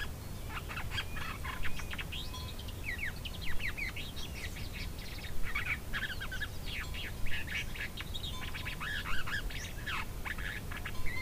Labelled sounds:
White-banded Mockingbird (Mimus triurus)
- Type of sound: song